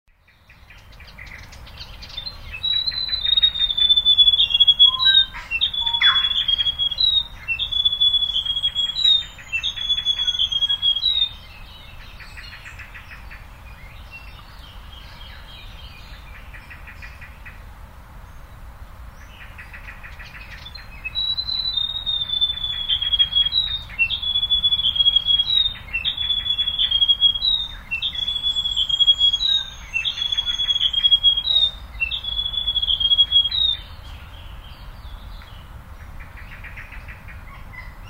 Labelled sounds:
Grey Gerygone (Gerygone igata)
- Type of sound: call, song
- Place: Muriwai, Auckland, Auckland, New Zealand
- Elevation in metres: 80
- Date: 2016-12-30 6:50
- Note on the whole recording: Grey warbler singing in low strata in coastal forest Recording Equipment: 2 x Sennheiser MKH 20 in Crown SASS Housing, Sounddevices 702